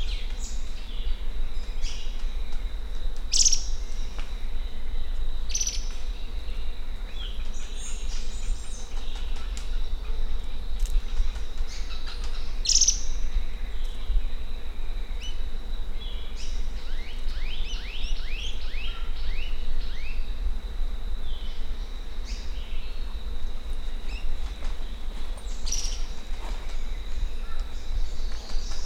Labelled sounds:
Ochre-breasted Foliage-gleaner (Anabacerthia lichtensteini)
- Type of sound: song